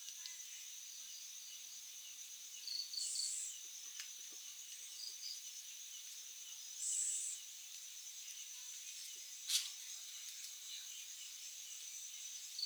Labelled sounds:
Sunda Scops Owl (Otus lempiji)
- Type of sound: begging call